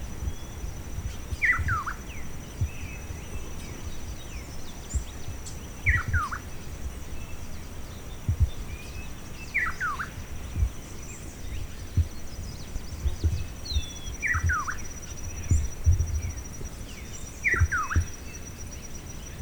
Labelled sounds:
Rosy Thrush-tanager (Rhodinocichla rosea)
- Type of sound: song
- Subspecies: harterti
- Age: adult
- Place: Bituima, Cundinamarca, Colombia
- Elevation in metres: 1300
- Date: 2020-11-16 16:00